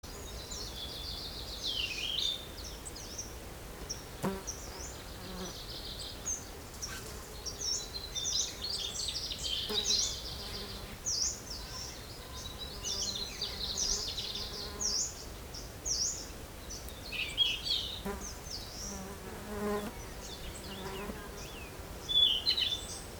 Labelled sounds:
Yellow-rumped Flycatcher (Ficedula zanthopygia)
- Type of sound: song
- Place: Khasanskiy rayon, Primorskiy kray, Russian Federation
- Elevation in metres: 130
- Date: 2016-05-13 10:00